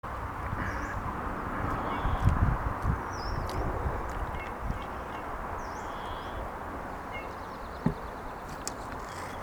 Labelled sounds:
Eurasian Bullfinch (Pyrrhula pyrrhula)
- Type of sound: call
- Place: Noyabrsk, Gorod Noyabr'sk, Yamalo-Nenetskiy, Russian Federation
- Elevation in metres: 100
- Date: 2018-06-07 06:30